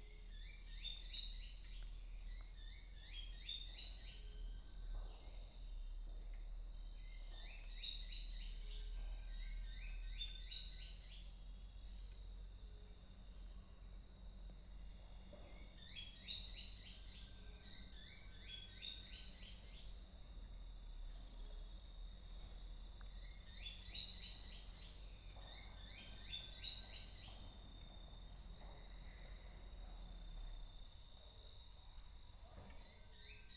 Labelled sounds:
Grey-throated Leaftosser (Sclerurus albigularis)
- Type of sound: song